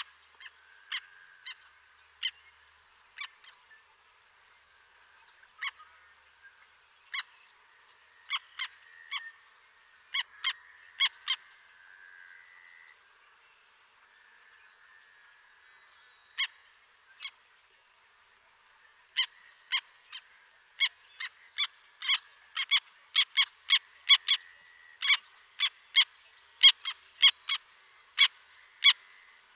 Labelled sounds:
Black Tern (Chlidonias niger)
- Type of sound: flight call